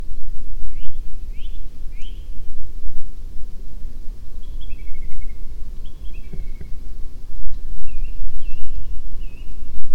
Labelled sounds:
Song Thrush (Turdus philomelos)
- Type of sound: imitation, song, mimicry/imitation
- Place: Copper Lane, Meath, County Meath, Ireland
- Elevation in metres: 90
- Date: 2022-06-13 05:00